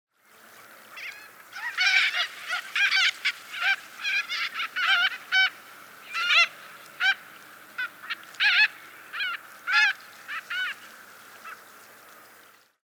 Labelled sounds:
Marbled Godwit (Limosa fedoa)
- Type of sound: flight call
- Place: Fiesta Island, San Diego, California, United States
- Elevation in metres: 0
- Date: 2012-11-25 06:50
- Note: 1/2 dozen Marbled Godwits in flock, they called when they first took flight from the shore